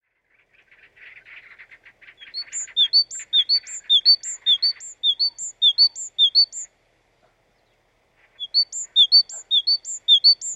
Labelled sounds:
Great Tit (Parus major)
- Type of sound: song
- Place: Muraviovka Park, Russian Federation
- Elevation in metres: 120
- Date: 2016-04-25 12:41